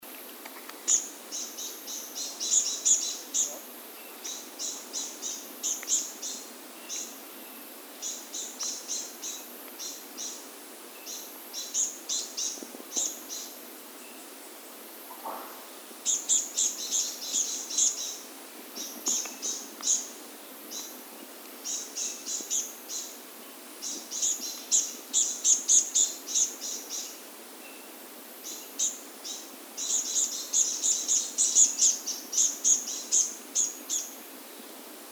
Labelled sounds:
Golden-crowned Warbler (Basileuterus culicivorus)
- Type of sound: call
- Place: Cachoeira, Itatiaia NP, Rio de Janeiro state, Brazil
- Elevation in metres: 1050
- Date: 2006-03-07 11:45
- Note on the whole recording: Natural calls from pair in subcanopy about 12m up, mobbing a Micrastur ruficollis